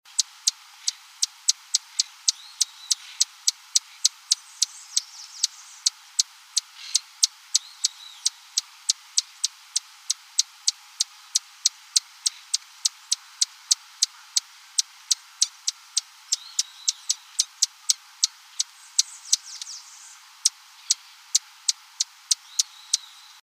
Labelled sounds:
Swallow-tailed Hummingbird (Eupetomena macroura)
- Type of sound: call
- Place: Inhotim, Brumadinho, Minas Gerais State, Brazil
- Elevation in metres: 750
- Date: 2008-08-26